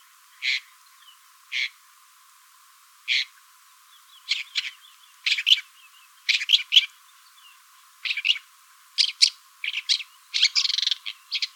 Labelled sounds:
Woodchat Shrike (Lanius senator)
- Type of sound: song
- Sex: male
- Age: adult
- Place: Vitrolles, Bouches-du-Rhône, Provence-Alpes-Côte d'Azur, France
- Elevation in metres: 180
- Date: 2020-05-25 06:30
- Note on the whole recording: Bass cut 1000 Hz